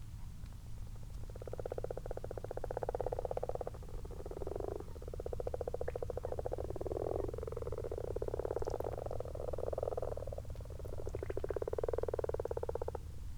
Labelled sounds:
Common Frog (Rana temporaria)
- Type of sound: advertisement call